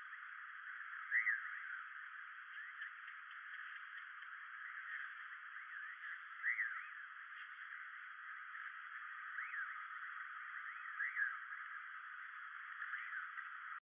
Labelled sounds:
Pauraque (Nyctidromus albicollis)
- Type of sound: song